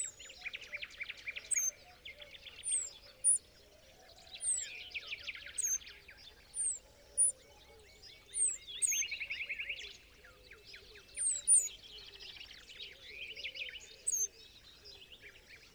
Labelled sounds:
Cirl Bunting (Emberiza cirlus)
- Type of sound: call